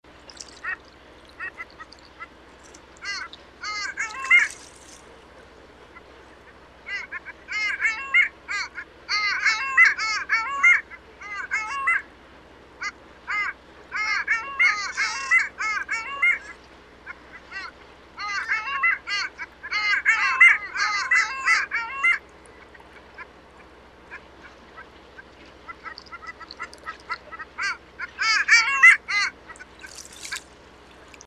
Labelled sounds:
Long-tailed Duck (Clangula hyemalis)
- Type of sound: song
- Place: Zatoka Gdańska, Poland
- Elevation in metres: 0
- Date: 2014-11-10 14:00
- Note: about 11 meales and triggering the exitment matting - 1 female